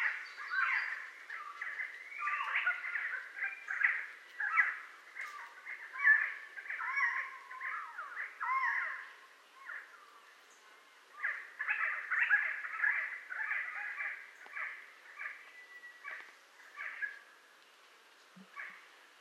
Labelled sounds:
Resplendent Quetzal (Pharomachrus mocinno)
- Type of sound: call